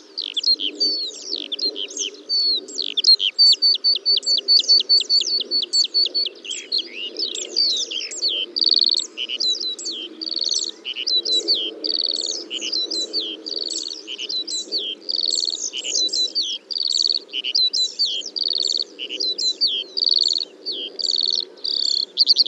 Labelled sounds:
Eurasian Skylark (Alauda arvensis)
- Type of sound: song